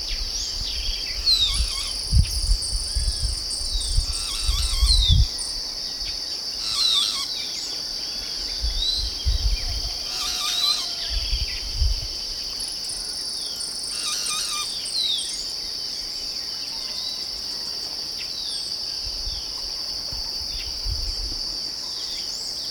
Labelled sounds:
Boat-billed Flycatcher (Megarynchus pitangua)